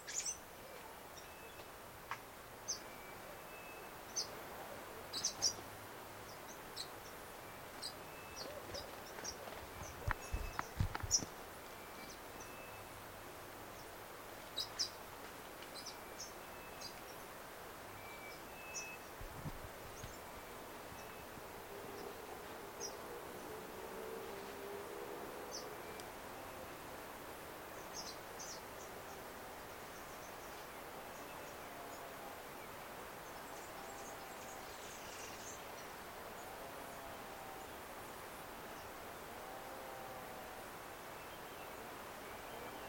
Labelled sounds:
Blue-capped Tanager (Sporathraupis cyanocephala)